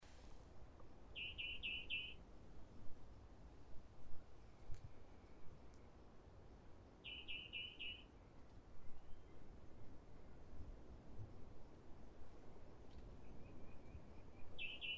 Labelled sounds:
Mangrove Vireo (Vireo pallens)
- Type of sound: call
- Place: Playa del Carmen, Solidaridad, Quintana Roo, Mexico
- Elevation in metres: 0
- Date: 2023-04-26 06:30